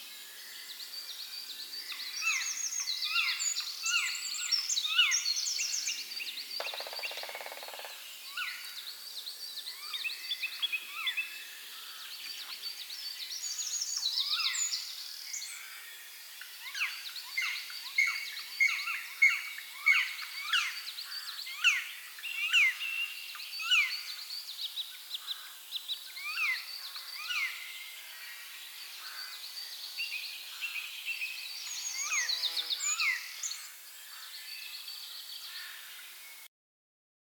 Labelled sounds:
Black Woodpecker (Dryocopus martius)
- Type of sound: call, drumming
- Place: Windachspeicher, near Hofstetten, Landsberg/Lech., Oberbayern, Bayern, Germany
- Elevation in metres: 650
- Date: 2017-05-14 10:14
- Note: two Black W.s in the wood area near the water. From 00:18 they call in duet (Jackdaw like calls). SSame birds as in XC377375 and XC377379